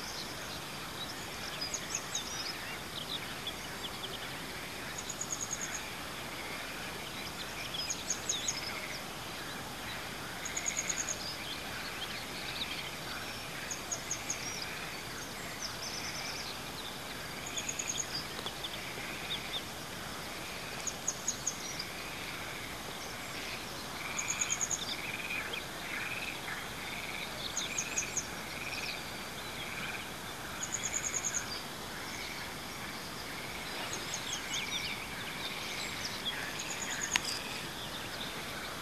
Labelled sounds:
Grey Wagtail (Motacilla cinerea)